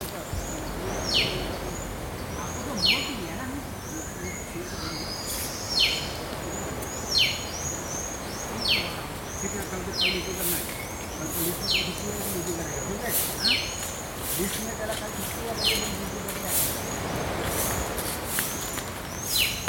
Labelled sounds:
Andaman Drongo (Dicrurus andamanensis)
- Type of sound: call
- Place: South Andaman, Andaman and Nicobar Islands, India
- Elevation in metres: 10
- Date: 2019-08-14 10:00